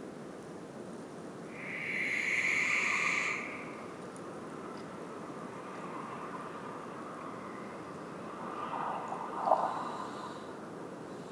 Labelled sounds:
Western Barn Owl (Tyto alba)